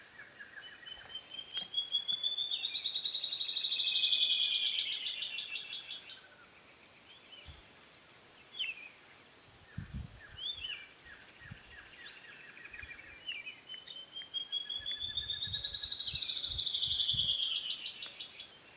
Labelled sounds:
Band-tailed Antbird (Hypocnemoides maculicauda)
- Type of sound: song
- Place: Foz do rio Sucupira, Porto Franco, Maranhão, Brazil
- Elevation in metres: 140
- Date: 2022-12-06 7:05